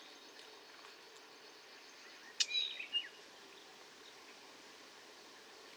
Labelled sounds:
Blyth's Reed Warbler (Acrocephalus dumetorum)
- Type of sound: call
- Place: Tähtvere Parish, Tartu maakond, Estonia
- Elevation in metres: 30
- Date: 2020-07-04 22:00